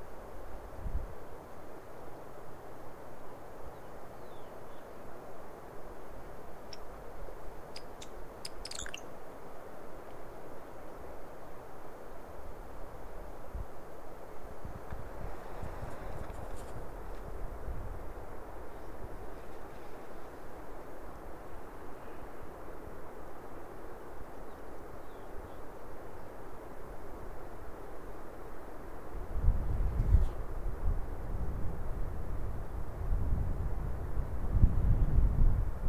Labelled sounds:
Hudson's Black Tyrant (Knipolegus hudsoni)
- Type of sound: song